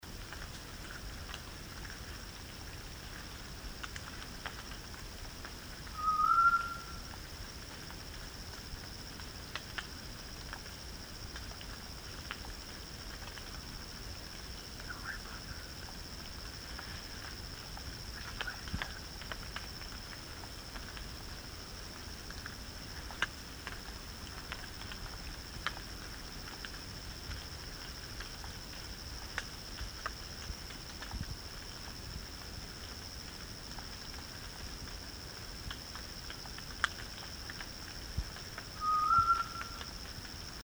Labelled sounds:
Thicket Tinamou (Crypturellus cinnamomeus)
- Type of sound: Song
- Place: Rancho Cielito, Tamaulipas, Mexico
- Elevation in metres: 140
- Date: 1991-08-05
- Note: Response to whistled imitation from unseen bird